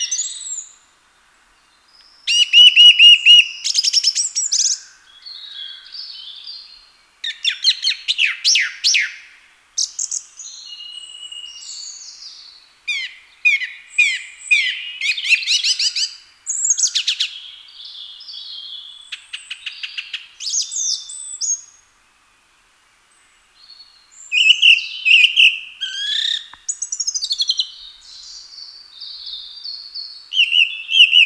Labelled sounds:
Song Thrush (Turdus philomelos)
- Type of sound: song